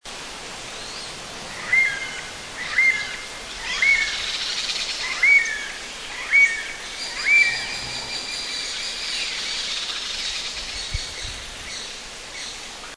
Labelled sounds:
Grey-lined Hawk (Buteo nitidus)
- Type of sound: song
- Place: Serra de Baturité, Ceará, Brazil
- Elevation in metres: 800
- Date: 2006-10-30